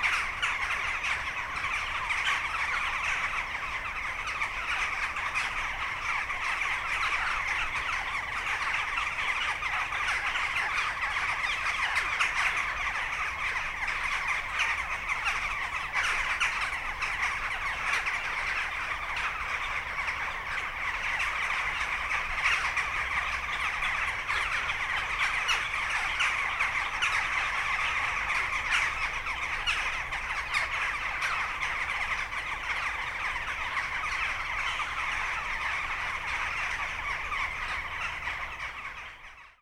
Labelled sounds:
Western Jackdaw (Coloeus monedula)
- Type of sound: call